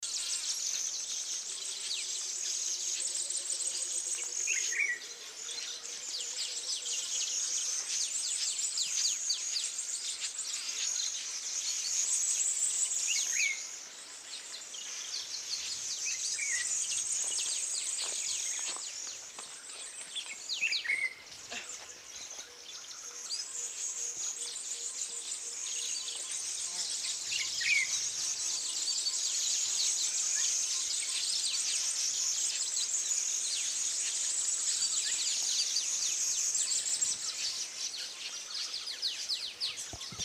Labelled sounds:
Weyns's Weaver (Ploceus weynsi)
- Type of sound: call, song
- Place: Busoke Peninsula, East Mengo District, Uganda
- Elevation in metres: 1140
- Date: 2010-06-17 11:55
- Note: several birds in colony; location approximate; birds seen